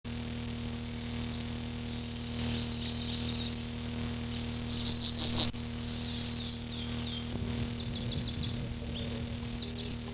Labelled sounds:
Pine Bunting (Emberiza leucocephalos)
- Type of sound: song
- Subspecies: leucocephalos
- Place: Ekhirit-Bulagatsky District, Irkutskaya oblast', Russian Federation
- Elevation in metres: 550
- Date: 1993-06-14 13:00